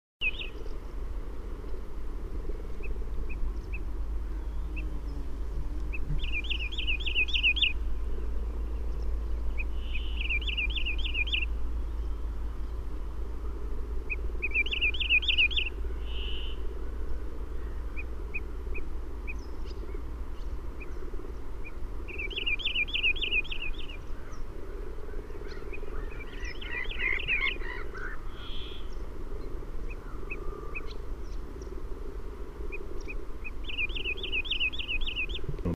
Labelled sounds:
Wood Sandpiper (Tringa glareola)
- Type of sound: call, song
- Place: Gaastjern, Gjoevik, Oppland, Norway
- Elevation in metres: 500
- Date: 2009-05-09 10:00